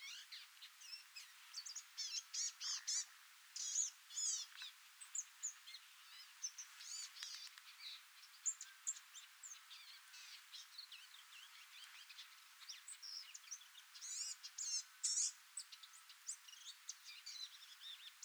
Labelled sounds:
Blue-grey Gnatcatcher (Polioptila caerulea)